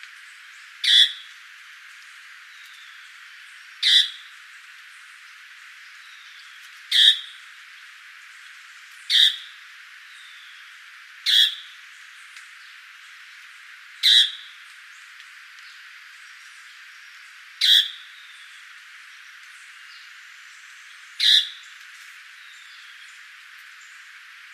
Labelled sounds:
Western Woodhaunter (Automolus virgatus)
- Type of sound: call